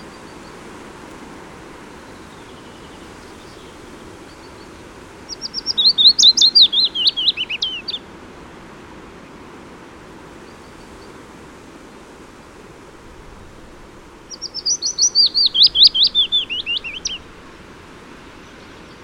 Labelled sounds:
Willow Warbler (Phylloscopus trochilus)
- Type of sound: song